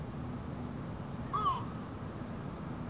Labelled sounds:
Eurasian Bittern (Botaurus stellaris)
- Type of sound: nocturnal flight call
- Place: Marki, powiat wołomiński, mazowieckie, Poland
- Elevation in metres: 80
- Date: 2022-05-06 03:00